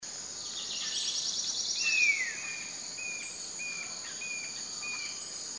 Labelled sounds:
Sclater's Antwren (Myrmotherula sclateri)
- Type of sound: song
- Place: Belterra, PA - Bacia 399, Brazil
- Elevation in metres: 399
- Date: 2010-11-02 6:40